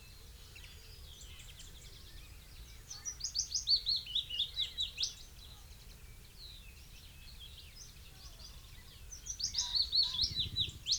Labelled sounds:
Willow Warbler (Phylloscopus trochilus)
- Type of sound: song
- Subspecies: trochilus
- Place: Ryedale District, (near West Lutton), North Yorkshire, England, United Kingdom
- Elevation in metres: 100
- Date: 2020-04-11 06:30